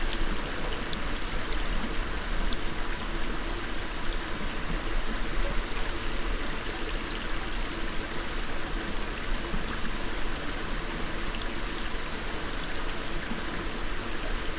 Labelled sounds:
Common Sandpiper (Actitis hypoleucos)
- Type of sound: call
- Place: Great Britain (near Llithfaen), Gwynedd, Wales, United Kingdom
- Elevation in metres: 190
- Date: 2009-07-18 08:00